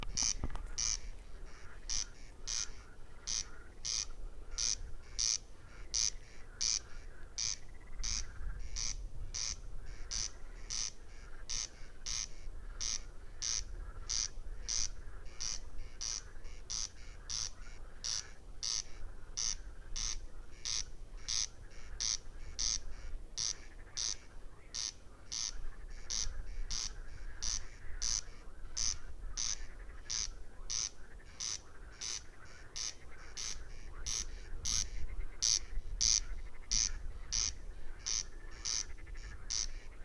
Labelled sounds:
Corn Crake (Crex crex)
- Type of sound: song
- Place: Bremen, Bremen, Germany
- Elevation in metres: 0
- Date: 2013-06-06 22:30